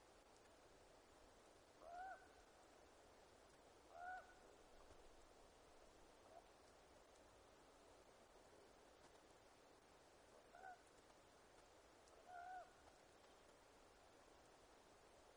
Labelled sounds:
Northern Raven (Corvus corax)
- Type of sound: call